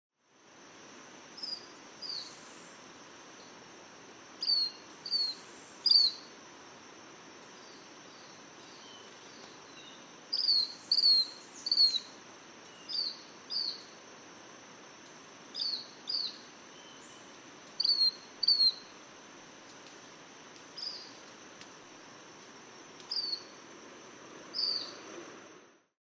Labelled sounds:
Lemon-browed Flycatcher (Conopias cinchoneti)
- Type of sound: call
- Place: Old Florencia road, Caquetá, Colombia
- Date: 2021-11-17 16:00